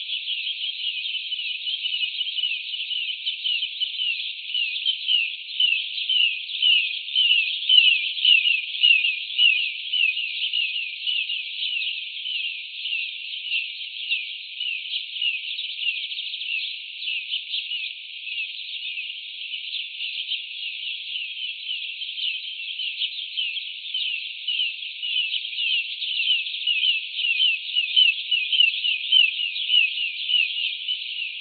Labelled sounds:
Little Ringed Plover (Charadrius dubius)